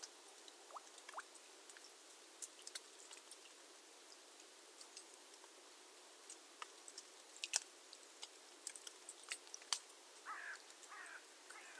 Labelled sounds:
Hooded Crow (Corvus cornix)
- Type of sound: call